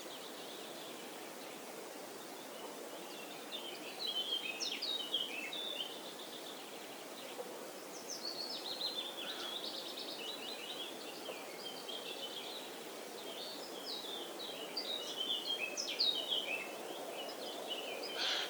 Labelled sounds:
Eurasian Blackcap (Sylvia atricapilla)